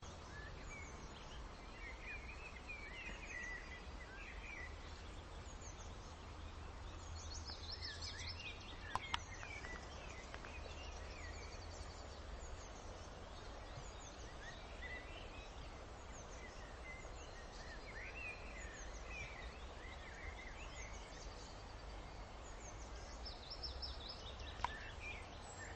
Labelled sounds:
Common Blackbird (Turdus merula)
- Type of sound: song
- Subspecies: merula
- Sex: male
- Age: adult
- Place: Gmina Kęty (near Kobiernice), Powiat bielski, Śląskie, Poland
- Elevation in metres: 280
- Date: 2021-05-01 19:05